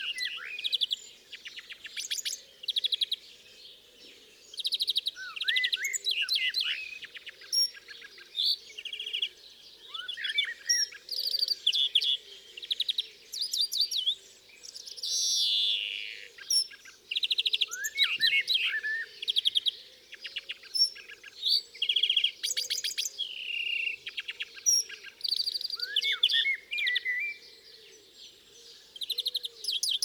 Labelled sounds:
European Greenfinch (Chloris chloris)